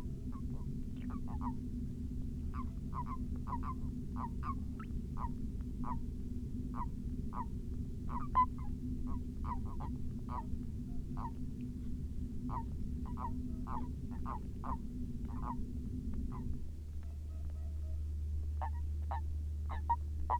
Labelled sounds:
Common Toad (Bufo bufo)
- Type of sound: advertisement call